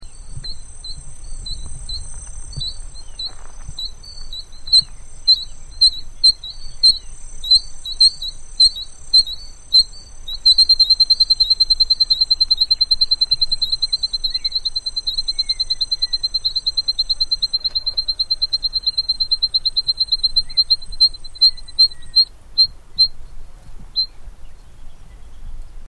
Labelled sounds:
Dwarf Tinamou (Taoniscus nanus)
- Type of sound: song
- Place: Cristalina, Goiás, Brazil
- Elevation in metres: 980
- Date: 2009-09-20 18:00
- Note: Vocalizando no início da noite